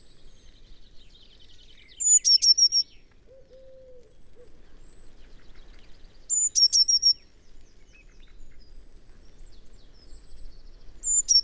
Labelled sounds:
Eurasian Blue Tit (Cyanistes caeruleus)